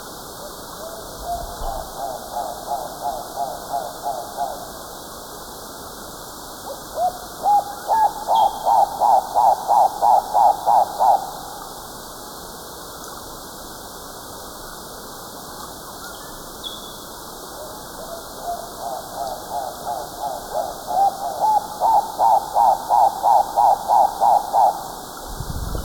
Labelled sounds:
Livingstone's Turaco (Tauraco livingstonii)
- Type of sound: song